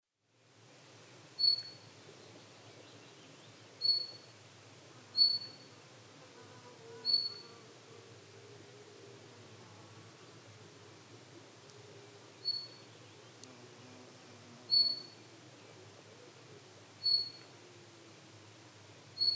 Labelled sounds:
Thrush Nightingale (Luscinia luscinia)
- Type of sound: call
- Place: Röder (Norrskärgården), Blidö, Sweden
- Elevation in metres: 10
- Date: 2016-05-05 10:05
- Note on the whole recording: Mostly iiep call, with some soft low notes